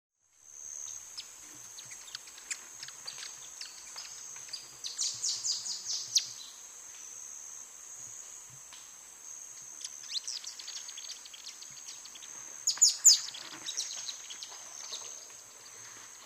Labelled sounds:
Short-tailed Swift (Chaetura brachyura)
- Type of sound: call, song
- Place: Flor de Inirida, Guainía, Colombia
- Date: 2021-11-19 16:30